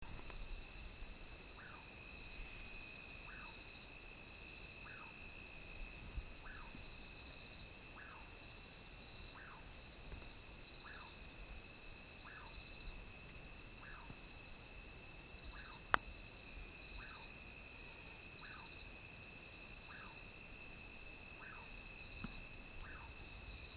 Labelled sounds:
Yucatan Poorwill (Nyctiphrynus yucatanicus)
- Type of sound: call
- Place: Lamanai (Indian Church) airstrip, Orange Walk District, Belize
- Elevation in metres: 10
- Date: 2018-10-25 23:00